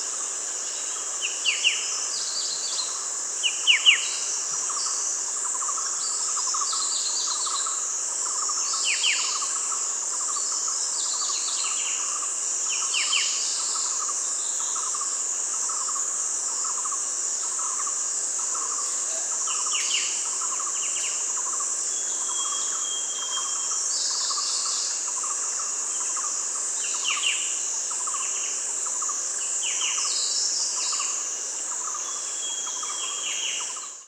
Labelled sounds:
Dalat Shrike-babbler (Pteruthius annamensis)